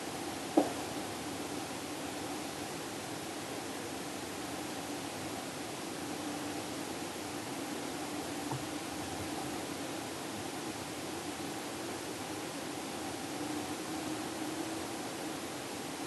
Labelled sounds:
Black Woodpecker (Dryocopus martius)
- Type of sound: drumming
- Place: Augsburg, Bavarian Swabia, Bavaria, Germany
- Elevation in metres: 500
- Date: 2015-11-23 14:00